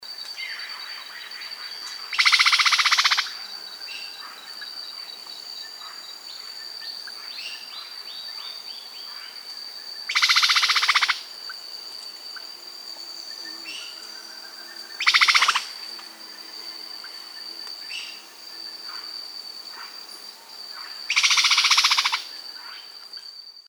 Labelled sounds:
White-shouldered Fire-eye (Pyriglena leucoptera)
- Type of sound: call
- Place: Road to Remanso, Lençóis, Chapada Diamantina, BA, Brazil
- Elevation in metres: 400
- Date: 2001-11-22 05:58